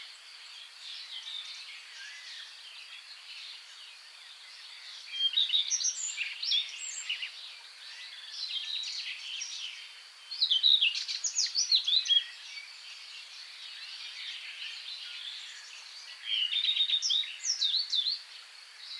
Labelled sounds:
Common Redstart (Phoenicurus phoenicurus)
- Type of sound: song